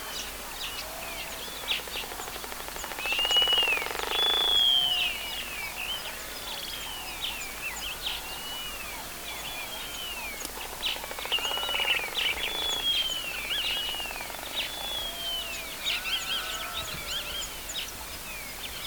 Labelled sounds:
Cape Clapper Lark (Mirafra apiata)